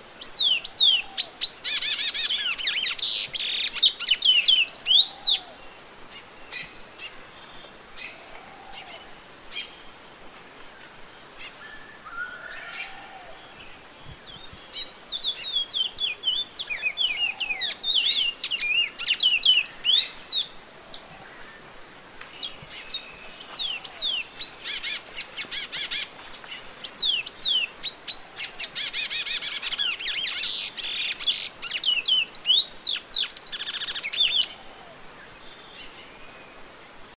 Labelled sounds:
Thick-billed Seed Finch (Sporophila funerea)
- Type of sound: song